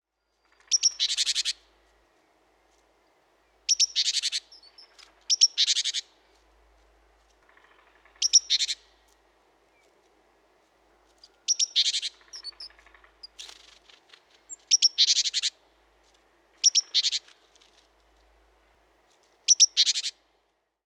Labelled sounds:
Great Tit (Parus major)
- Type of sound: call
- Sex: male
- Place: Bådahällan, Umeå Municipality, Västerbotten County, Sweden
- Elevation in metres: 0
- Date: 2023-02-15 08:00